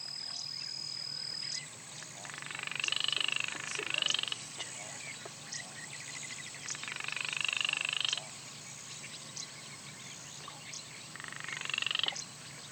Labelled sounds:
Baillon's Crake (Zapornia pusilla)